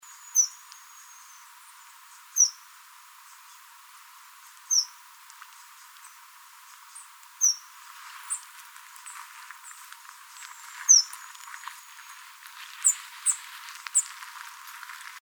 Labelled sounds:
Golden-eyed Flowerpiercer (Diglossa glauca)
- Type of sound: call
- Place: Pava Negra Nature Reserve - Florencia, Caquetá., Colombia
- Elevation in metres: 1400
- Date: 2021-01-06 16:30